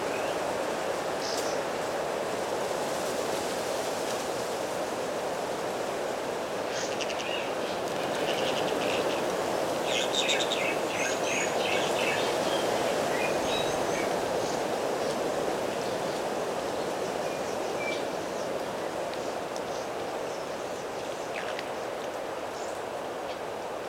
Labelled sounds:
Retz's Helmetshrike (Prionops retzii)
- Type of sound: song